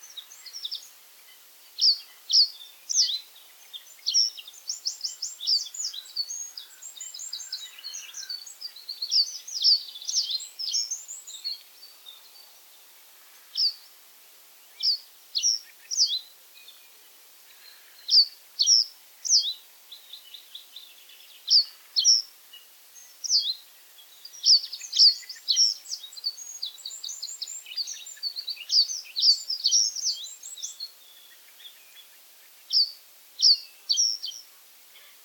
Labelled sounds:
Common Reed Bunting (Emberiza schoeniclus)
- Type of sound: song
- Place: Wintrange, Remich, Grevenmacher, Luxembourg
- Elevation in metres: 140
- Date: 2018-03-25 10:30